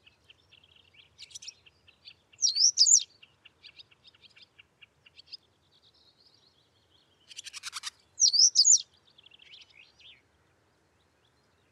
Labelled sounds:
Citrine Wagtail (Motacilla citreola)
- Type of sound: song